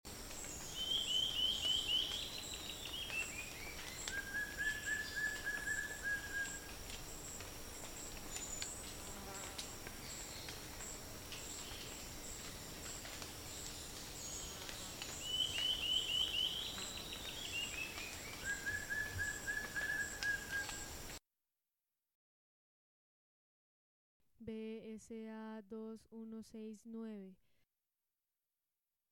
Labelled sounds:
White-cheeked Antbird (Gymnopithys leucaspis)
- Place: PNN Chiribiquete, sararamano, Colombia
- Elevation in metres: 350
- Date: 2000-01-04